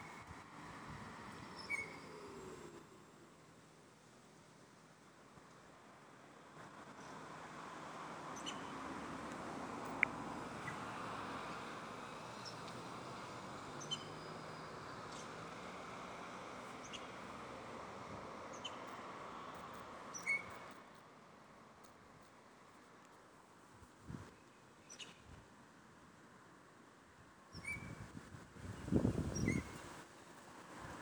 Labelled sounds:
Australasian Figbird (Sphecotheres vieilloti)
- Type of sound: song